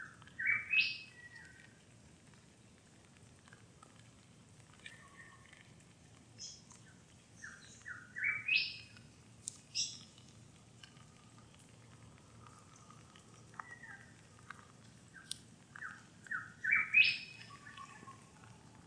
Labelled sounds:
Mangrove Golden Whistler (Pachycephala melanura)
- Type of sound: song
- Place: East Point, Darwin Municipality, Northern Territory, Australia
- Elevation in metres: 10
- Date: 2021-01-28 10:50
- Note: Bird calling repeatedly and strongly at mid levels from within mangrove forest. Raining slightly, had been strong rain before this. Recording taken on phone, then noise reduced on audacity and amplified. First identified as White-breasted Whistler, but also sent to expert for confirmation, who thought it better matched Mangrove Golden Whistler (thankyou Nigel Jackett)